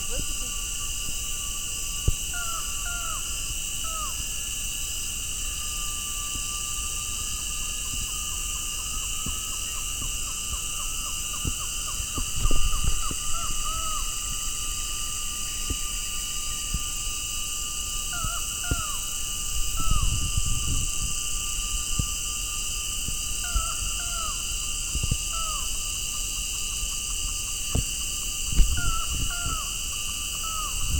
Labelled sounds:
Buckley's Forest Falcon (Micrastur buckleyi)
- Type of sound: song
- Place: Inkaterra Guides Field Station, Tambopata, Madre de Dios, Peru
- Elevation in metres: 200
- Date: 2019-09-06 18:00